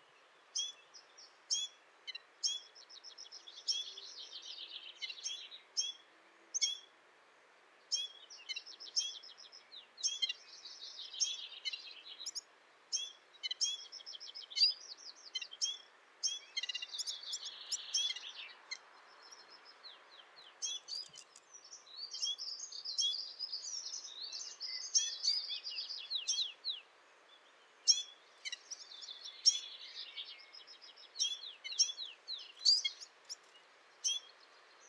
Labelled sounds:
Citril Finch (Carduelis citrinella)